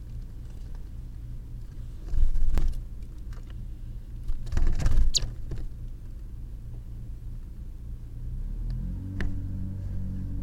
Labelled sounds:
Mangrove Warbler (Setophaga petechia)
- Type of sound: call